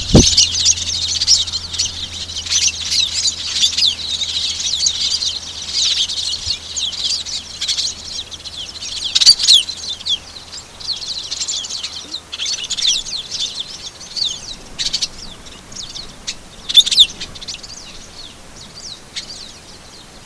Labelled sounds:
Brown-and-yellow Marshbird (Pseudoleistes virescens)
- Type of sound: call, song
- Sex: female, male
- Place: Camino Sainz Martinez, José Ignácio, Maldonado, Uruguay
- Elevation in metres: 10
- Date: 2013-02-22 09:00
- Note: a flock about 15 individuals